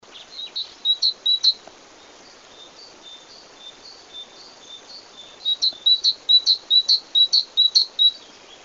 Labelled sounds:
Great Tit (Parus major)
- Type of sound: song
- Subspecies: major
- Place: Domaine du Rey, Lignairolles, France
- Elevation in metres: 225
- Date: 2008-05-17